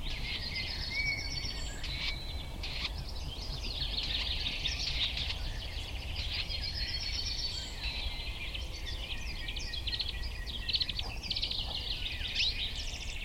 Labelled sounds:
Red-backed Shrike (Lanius collurio)